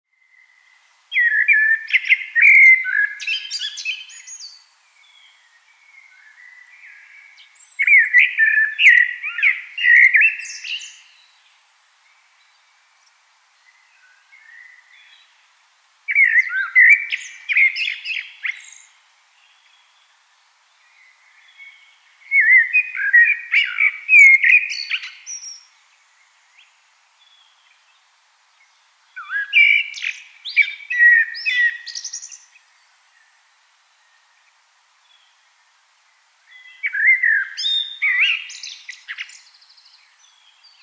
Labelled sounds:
Common Blackbird (Turdus merula)
- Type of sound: song
- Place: Madonas novads, Vidzeme, Latvia
- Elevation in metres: 100
- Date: 2017-05-06 19:11